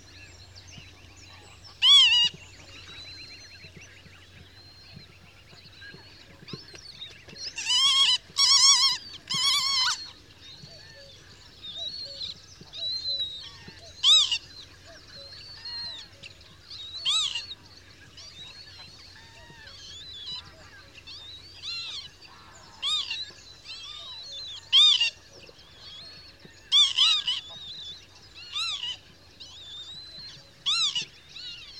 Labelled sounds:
Northern Lapwing (Vanellus vanellus)
- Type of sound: call